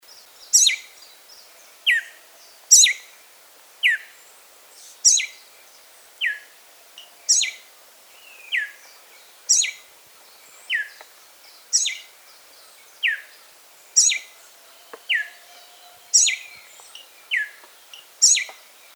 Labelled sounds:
Black-chested Mountain Tanager (Cnemathraupis eximia)
- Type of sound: dawn song
- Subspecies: chloronota
- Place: Yanacocha reserve, Pichincha, Ecuador
- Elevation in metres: 3500
- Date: 2001-12-08 06:00